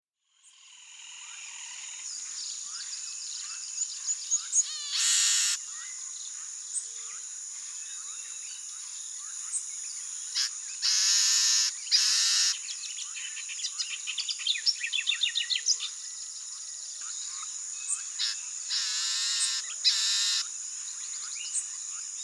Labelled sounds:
Red-breasted Blackbird (Leistes militaris)
- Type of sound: song
- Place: Esquinas lodge, Piedras Blancas NP, Puntarenas, Costa Rica
- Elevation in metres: 100
- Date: 2010-03-22 06:15
- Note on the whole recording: (Background: White-throated Crake, Striped Cuckoo, House Wren)